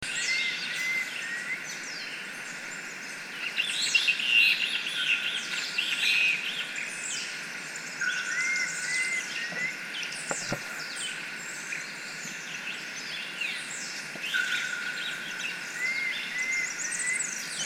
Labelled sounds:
Planalto Tyrannulet (Phyllomyias fasciatus)
- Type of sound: song
- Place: Sucupira - Santa Cruz Cabrália, Bahia, Brazil
- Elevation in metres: 80
- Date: 2017-09-20 06:30